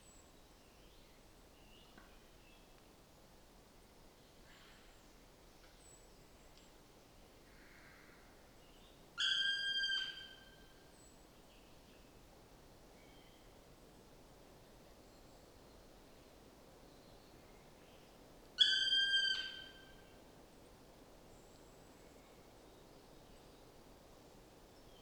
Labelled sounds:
Black Woodpecker (Dryocopus martius)